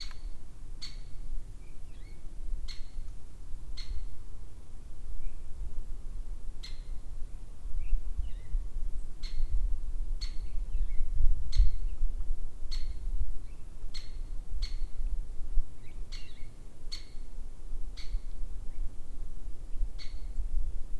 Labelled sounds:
Great Spotted Woodpecker (Dendrocopos major)
- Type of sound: call
- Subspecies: canariensis
- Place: Ramón Caminero recreational area (La Orotava), Tenerife, Canary Islands, Spain
- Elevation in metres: 1600
- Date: 2024-02-14 13:30